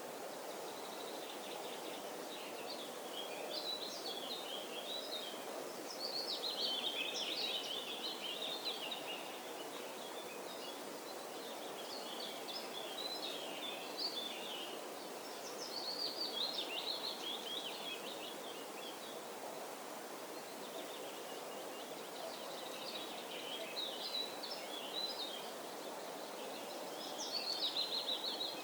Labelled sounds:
Eurasian Blackcap (Sylvia atricapilla)